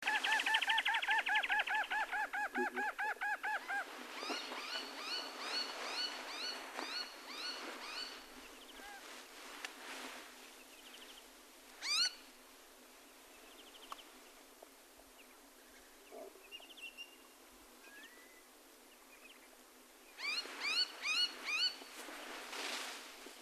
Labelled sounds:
Black-eared Miner (Manorina melanotis)
- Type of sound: call
- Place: Gluepot, SA, Australia
- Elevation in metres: 75
- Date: 2009-10-31
- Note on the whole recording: A flock of 8 birds of which at least one met the criteria to be considered pure, although most of the others were hybrids. The 'pure' bird was seen calling during the recording, but so were some of the hybrids